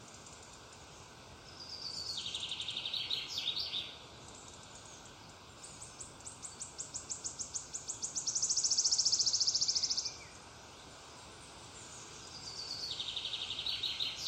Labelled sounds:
Wood Warbler (Phylloscopus sibilatrix)
- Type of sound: song